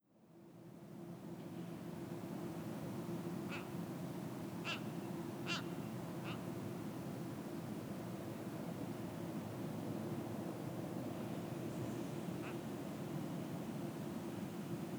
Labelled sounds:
Western Cattle Egret (Bubulcus ibis)
- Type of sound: nocturnal flight call
- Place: Benicàssim, Castelló, Comunidad Valenciana, Spain
- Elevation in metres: 10
- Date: 2024-03-19 02:30
- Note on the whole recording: standard night migration recording. We were wondering if it could be Plegadis falcinellus